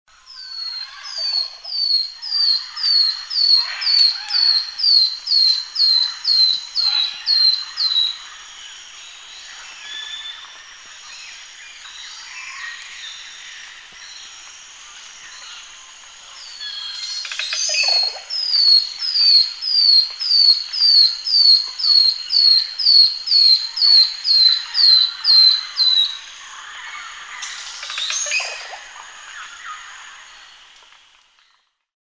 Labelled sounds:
Rufous-bellied Antwren (Isleria guttata)
- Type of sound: song
- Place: Lower Rio Caura area, Bolivar, Venezuela
- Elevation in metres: 50
- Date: 1997-03-25 07:00
- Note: ID certainty 100%. (Archiv. tape 57 side B track 8 seq. B)